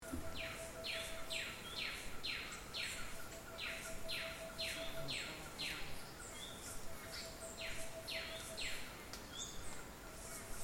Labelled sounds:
Red-eyed Puffback (Dryoscopus senegalensis)
- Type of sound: call
- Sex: male
- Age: adult
- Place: Mbam et Djerem National Park, second camp, forest transect, ecotone savanna-forest, Cameroon
- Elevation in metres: 800
- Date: 2019-03-04 17:00
- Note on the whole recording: Male heard on forest interior, for me from canopy?, despite is known to forage mainly in understory?. Recording distance was perhaps 15 meters